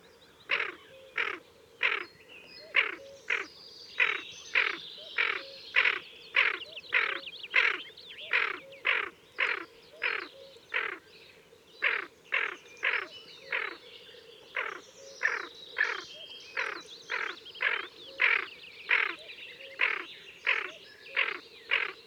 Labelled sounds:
Tufted Duck (Aythya fuligula)
- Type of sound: call
- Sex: female
- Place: Matolampi, Kuusamo, Finland
- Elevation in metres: 280
- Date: 2008-06-09 02:55
- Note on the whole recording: Pair on water, then flying. Only female calling